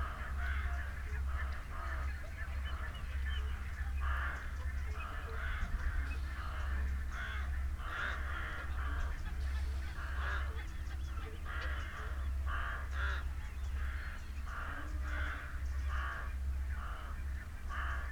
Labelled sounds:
Rook (Corvus frugilegus)